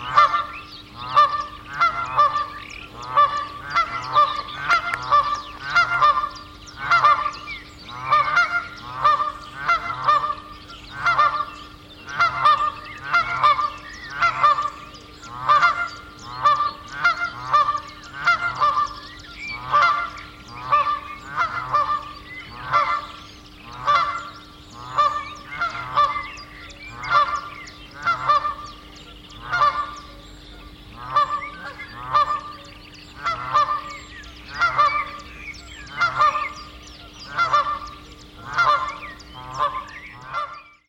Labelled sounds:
Canada Goose (Branta canadensis)
- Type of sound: song